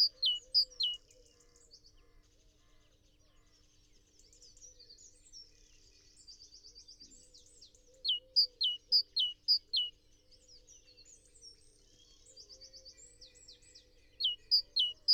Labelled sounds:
Great Tit (Parus major)
- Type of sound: song